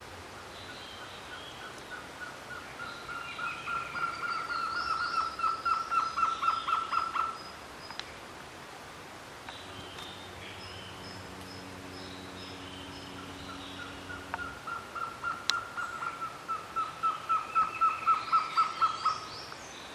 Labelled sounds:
Surucua Trogon (Trogon surrucura)
- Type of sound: song
- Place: Balneário Camboriú, Balneário Camboriú, Santa Catarina, Brazil
- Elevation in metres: 70
- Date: 2014-08-19 08:30